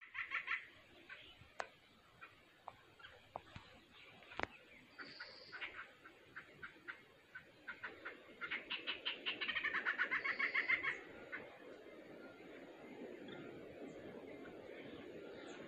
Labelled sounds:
Northern Brownbul (Phyllastrephus strepitans)
- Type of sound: call
- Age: adult
- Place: Fish Eagle point, Mkinga, Tanga, Tanzania
- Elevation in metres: 0
- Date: 2022-10-01 6:49